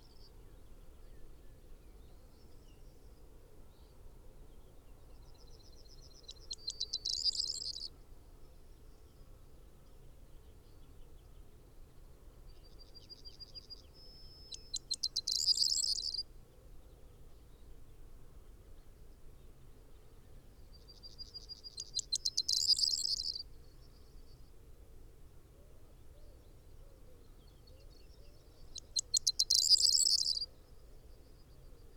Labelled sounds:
Corn Bunting (Emberiza calandra)